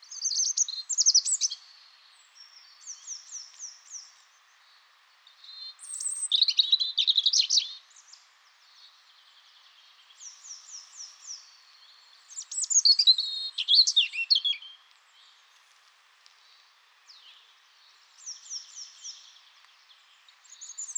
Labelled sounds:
European Robin (Erithacus rubecula)
- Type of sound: song